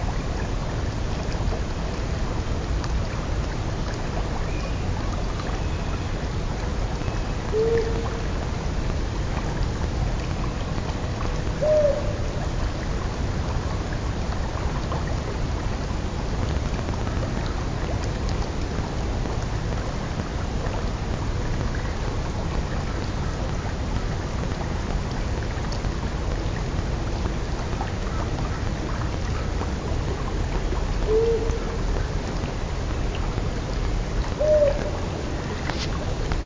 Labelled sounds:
Mottled Wood Owl (Strix ocellata)
- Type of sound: Pair Call